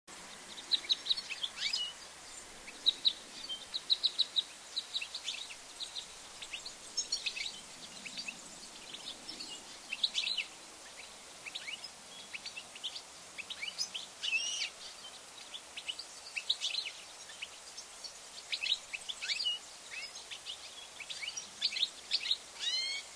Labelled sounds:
European Goldfinch (Carduelis carduelis)
- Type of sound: aggressive calls, call, flight call, subsong
- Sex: female, male
- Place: refugio de la serpiente, estepa, Sevilla, Andalucía, Spain
- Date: 2015-12-21